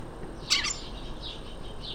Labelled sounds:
White-throated Towhee (Melozone albicollis)
- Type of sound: call
- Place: Oaxaca, San Augustin Etla, terreno de Golf, Mexico
- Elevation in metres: 1700
- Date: 2020-03-24 19:00
- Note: wildtronics mono amplified Tascam DR 05 Audacity Normalized -10 db, Aufilter